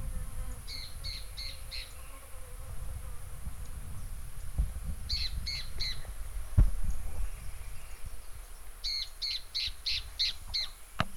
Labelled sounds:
Bertoni's Antbird (Drymophila rubricollis)
- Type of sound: song